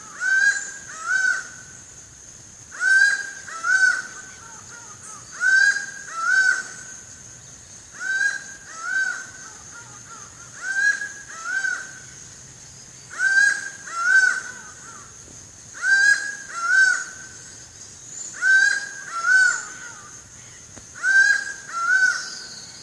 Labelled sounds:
Laughing Falcon (Herpetotheres cachinnans)
- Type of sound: song